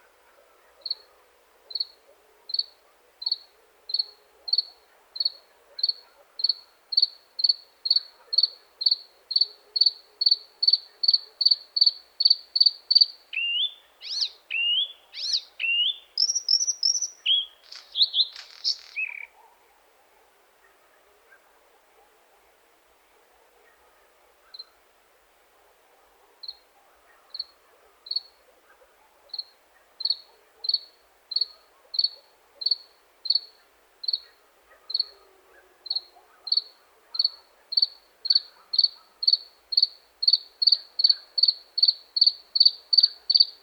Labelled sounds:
Bluethroat (Luscinia svecica)
- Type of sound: song